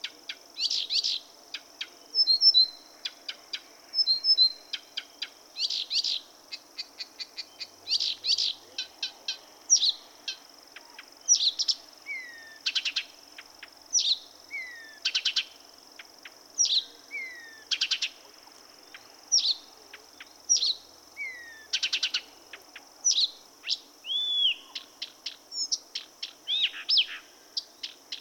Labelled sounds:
Blyth's Reed Warbler (Acrocephalus dumetorum)